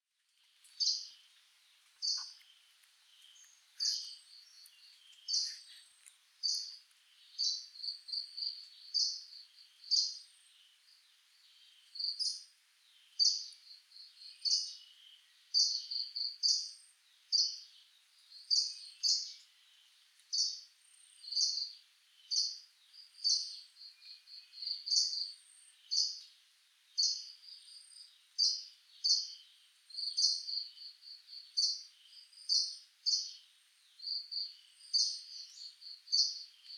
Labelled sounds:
Alström's Warbler (Phylloscopus soror)
- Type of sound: call
- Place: Phou Phanang (SW slope), Vientiane Prefecture, Laos
- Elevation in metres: 300
- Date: 2021-10-31 07:00
- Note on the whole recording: Possibly same bird as XC682370 recorded in exactly the same location a week earlier